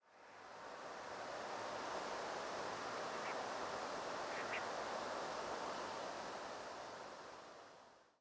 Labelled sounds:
Common Quail (Coturnix coturnix)
- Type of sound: nocturnal flight call
- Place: Tarnos, Landes, Nouvelle-Aquitaine, France
- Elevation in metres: 40
- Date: 2021-04-19 04:40